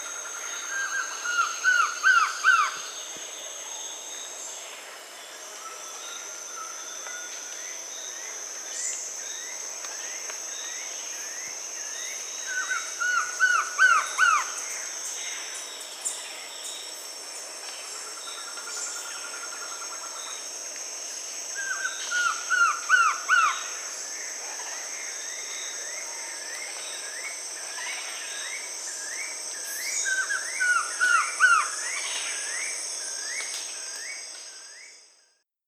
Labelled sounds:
Collared Trogon (Trogon collaris)
- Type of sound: song
- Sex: male
- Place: Mariscal Ramón Castilla Province, Loreto, Peru
- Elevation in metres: 80
- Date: 2018-08-20 08:30